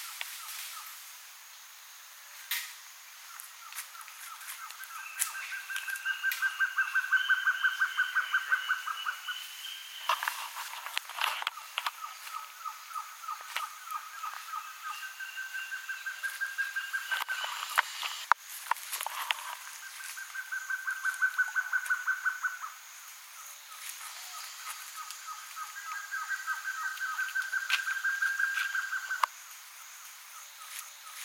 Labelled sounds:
Guianan Trogon (Trogon violaceus)
- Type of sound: call